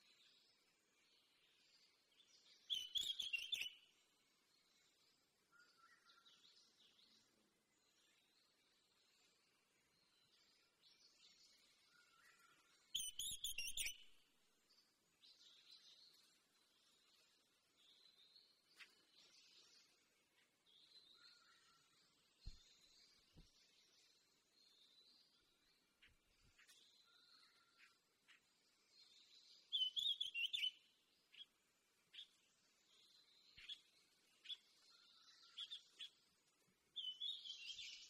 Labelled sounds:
Dusky Fulvetta (Schoeniparus brunneus)